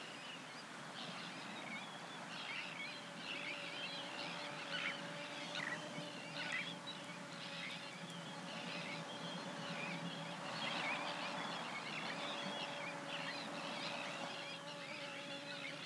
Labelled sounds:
Sandwich Tern (Thalasseus sandvicensis)
- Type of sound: flight call